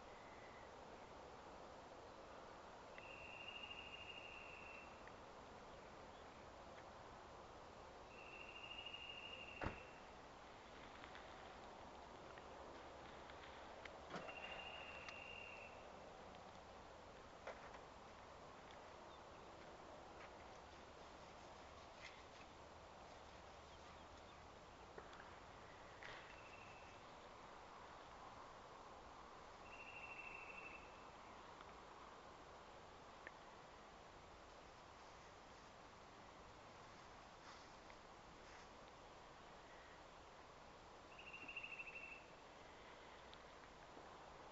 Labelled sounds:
Eurasian Nuthatch (Sitta europaea)
- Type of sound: song